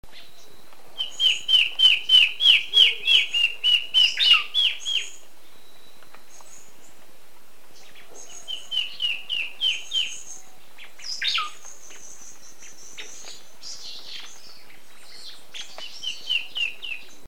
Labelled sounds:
Stub-tailed Antbird (Sipia berlepschi)
- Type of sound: song
- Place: El Diviso, Narino, Colombia
- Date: 1997-10-16 00:00